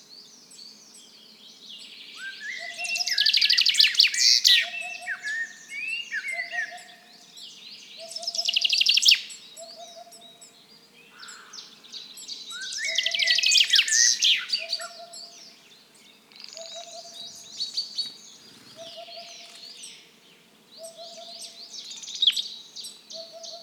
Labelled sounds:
Eurasian Hoopoe (Upupa epops)